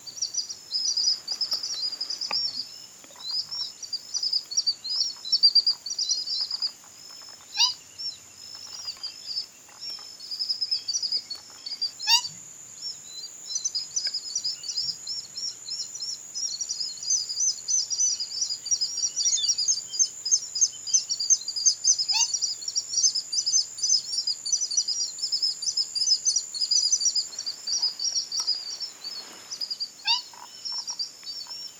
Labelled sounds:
Least Grebe (Tachybaptus dominicus)